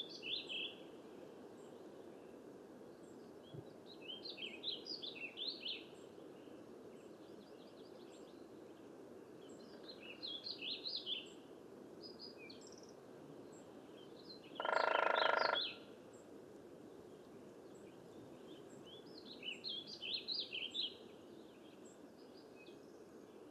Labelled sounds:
Hairy Woodpecker (Leuconotopicus villosus)
- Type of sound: drumming